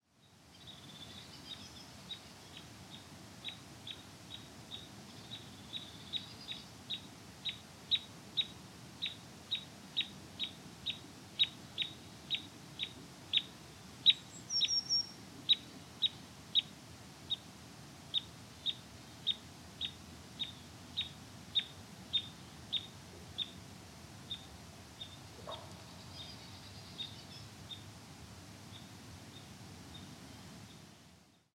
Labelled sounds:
Parrot Crossbill (Loxia pytyopsittacus)
- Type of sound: flight call
- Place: Vindeln, Vindeln Municipality, Västerbottens län, Sweden
- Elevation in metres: 170
- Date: 2024-02-20 13:00
- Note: SNR 39dB (ISO/ITU). Call type N21